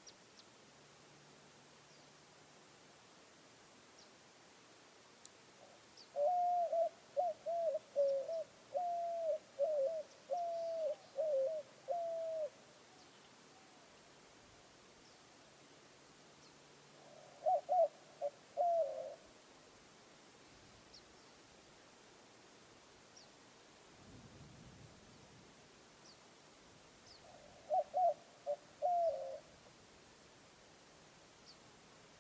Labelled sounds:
White-winged Dove (Zenaida asiatica)
- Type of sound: song